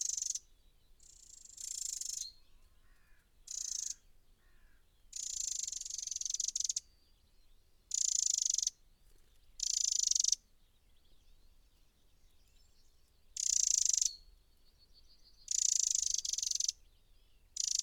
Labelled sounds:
Eurasian Wren (Troglodytes troglodytes)
- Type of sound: call